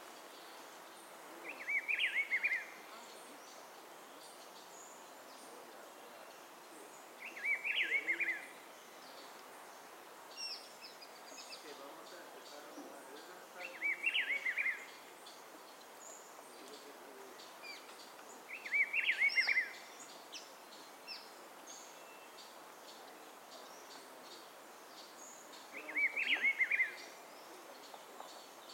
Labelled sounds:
Rufous-browed Peppershrike (Cyclarhis gujanensis)
- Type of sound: song
- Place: Páramo (near San Gerardo de Dota), Pérez Zeledón, San José, Costa Rica
- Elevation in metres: 2300
- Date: 2024-01-14 08:30